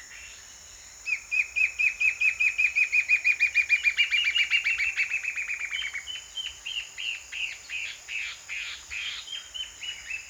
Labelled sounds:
Black-tailed Antbird (Myrmoborus melanurus)
- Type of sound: song